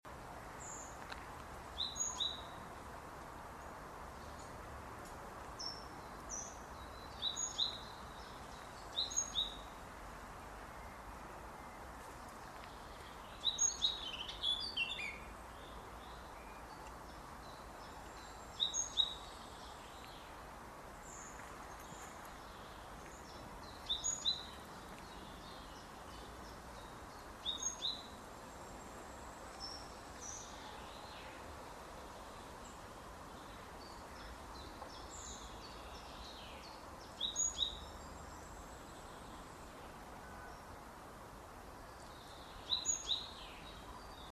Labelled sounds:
Great Tit (Parus major)
- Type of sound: call
- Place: Rhein-Neckar-Kreis (near Heidelberg), Karlsruhe, Baden-Württemberg, Germany
- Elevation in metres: 440
- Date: 2018-05-11 17:31